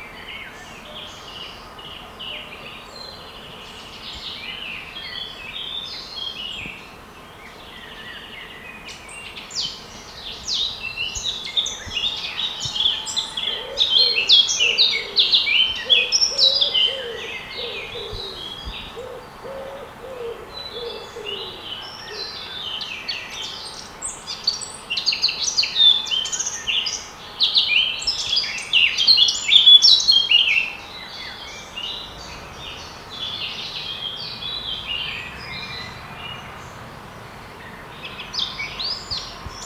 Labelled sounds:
Eurasian Blackcap (Sylvia atricapilla)
- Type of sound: song